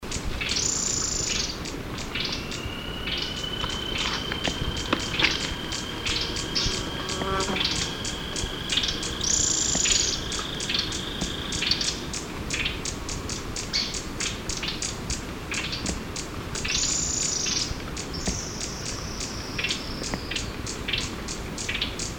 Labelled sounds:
Spotted Barbtail (Premnoplex brunnescens)
- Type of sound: song
- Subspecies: brunnescens
- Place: Napo: pass of Cord. de los Guacamayos, Ecuador
- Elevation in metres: 2300
- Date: 1991-12-19 07:40